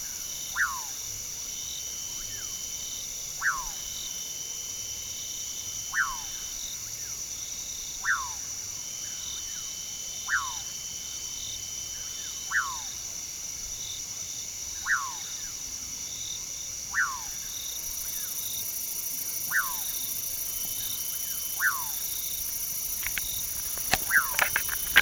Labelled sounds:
Pauraque (Nyctidromus albicollis)
- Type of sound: call